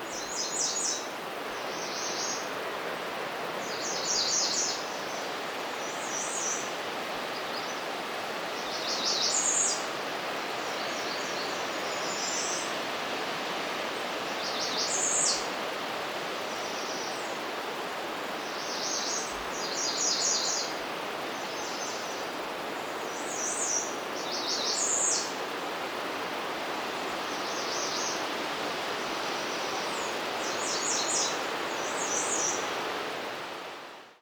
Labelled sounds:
American Redstart (Setophaga ruticilla)
- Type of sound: song